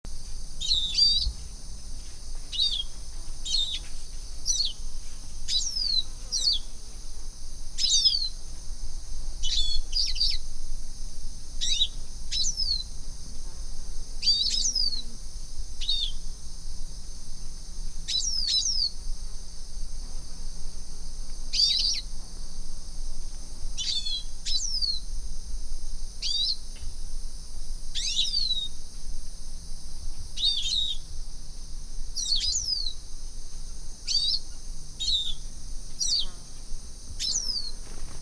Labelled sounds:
Black-headed Siskin (Spinus notatus)
- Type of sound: song
- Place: near Tlanchinol, Hidalgo, Mexico
- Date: 2006-01-02 8:30
- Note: Two males apparently countersinging